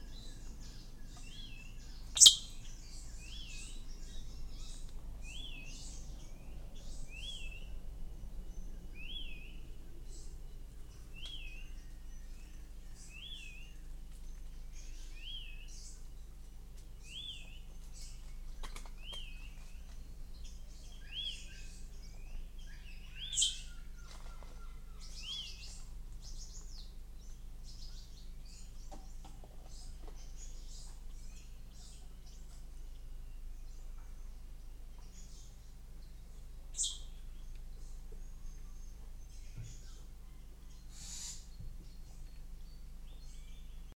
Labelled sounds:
Lesser Melampitta (Melampitta lugubris)
- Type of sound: call